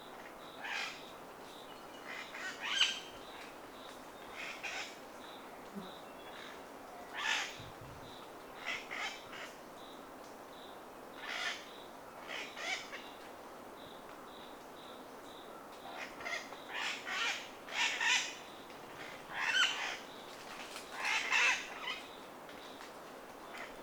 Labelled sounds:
Scarlet-fronted Parakeet (Psittacara wagleri)
- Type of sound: call